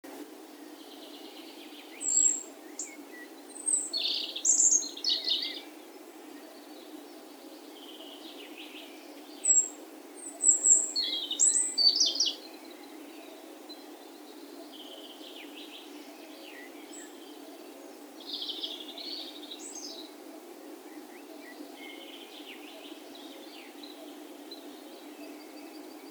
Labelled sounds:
European Robin (Erithacus rubecula)
- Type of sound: song
- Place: Siebentischwald, Augsburg, Bavarian Swabia, Bavaria -weLAGERÄ-kl.tan2, Germany
- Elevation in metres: 500
- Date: 2016-05-09 05:00